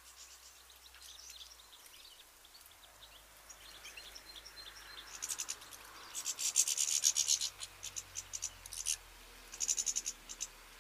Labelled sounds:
European Goldfinch (Carduelis carduelis)